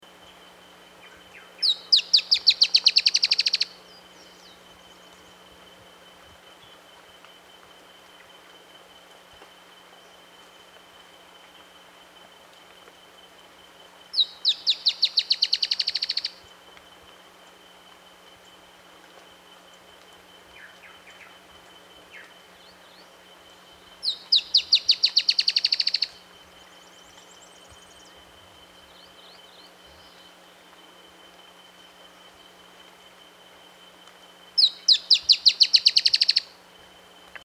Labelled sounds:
Dusky-tailed Antbird (Drymophila malura)
- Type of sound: song
- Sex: male
- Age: juvenile
- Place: Paraibuna, São Paulo, Brazil
- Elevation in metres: 750
- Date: 2020-06-09 06:30